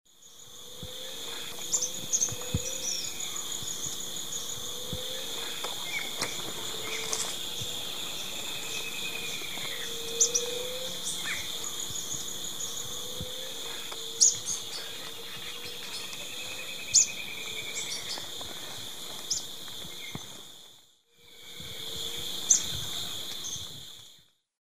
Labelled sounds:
Black-tailed Myiobius (Myiobius atricaudus)
- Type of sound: calls
- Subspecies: adjacens
- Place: San Martín: Upaquihua, ca. 27 km S of Tarapoto, Peru
- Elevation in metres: 320